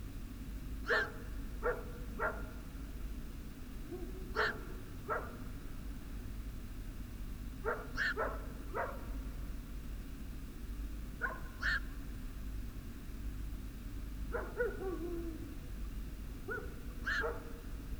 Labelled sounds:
Black-crowned Night Heron (Nycticorax nycticorax)
- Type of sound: nocturnal flight call
- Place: Elorrio, Bizkaia., Spain
- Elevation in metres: 240
- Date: 2023-07-19 03:55
- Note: No edits